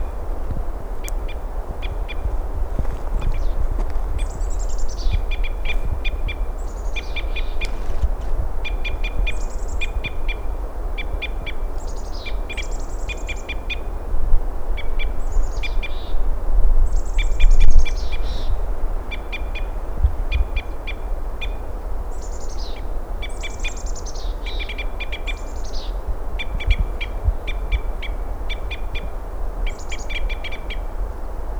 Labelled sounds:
Red Crossbill (Loxia curvirostra)
- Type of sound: alarm call, flight call
- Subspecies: bendirei
- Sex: female, male
- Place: Pike National Forest (near Woodland Park), El Paso County, Colorado, United States
- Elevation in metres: 2800
- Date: 2015-01-13 15:30
- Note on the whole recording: Mated pair of type 5 in extensive Lodgepole Pine forest. Observed foraging for over 30 minutes primarily (~90%) on weathered (gray) serotinous cones, the other 10% of foraging on new non-serotinous cones. Pair flew up to the top of an adjacent Lodgepole and started giving alarm calls in response to pishing